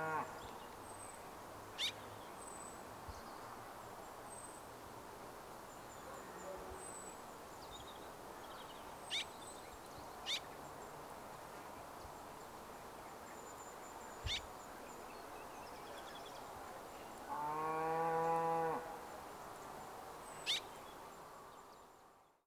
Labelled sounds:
Red-rumped Swallow (Cecropis daurica)
- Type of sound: call